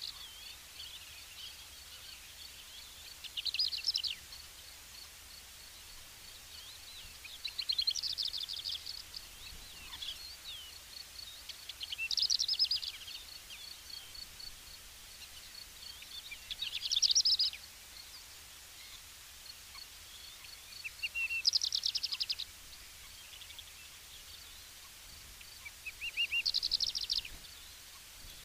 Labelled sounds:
Greater Short-toed Lark (Calandrella brachydactyla)
- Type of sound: song